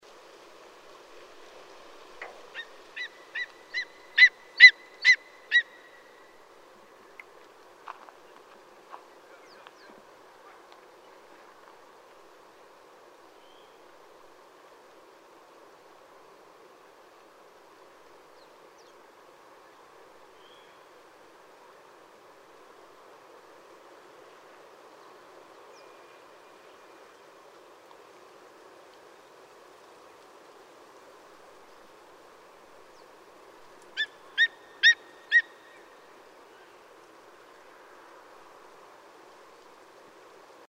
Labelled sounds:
Greater Spotted Eagle (Clanga clanga)
- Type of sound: call
- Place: Wadi Darbat, Dhofar, Oman
- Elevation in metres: 280
- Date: 2014-01-03 16:10
- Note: Calls of an adult bird sitting in a dead tree in riverine forest. Sex unknown. Recording Equipment: Telinga Pro 7 Stereo Dat Mic, Sounddevices 702